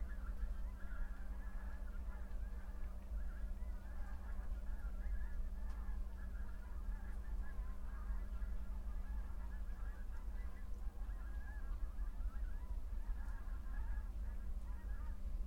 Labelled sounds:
Pink-footed Goose (Anser brachyrhynchus)
- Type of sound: nocturnal flight call